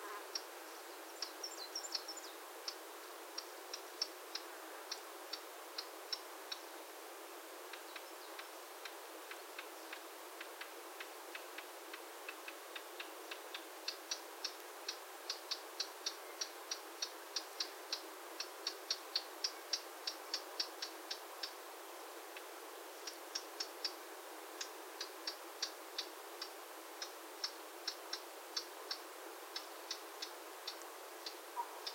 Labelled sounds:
Eurasian Blackcap (Sylvia atricapilla)
- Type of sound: alarm call